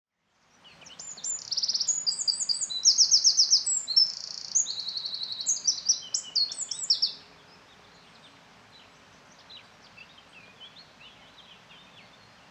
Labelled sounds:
Eurasian Wren (Troglodytes troglodytes)
- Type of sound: song
- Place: Cordes-sur-Ciel, Tarn, Occitanie, France
- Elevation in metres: 220
- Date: 2024-03-17 09:30